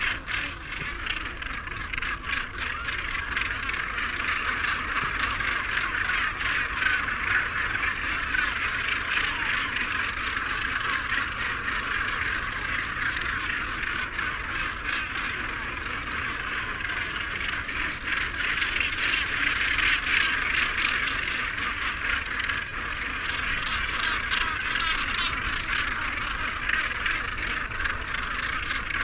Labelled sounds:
Northern Gannet (Morus bassanus)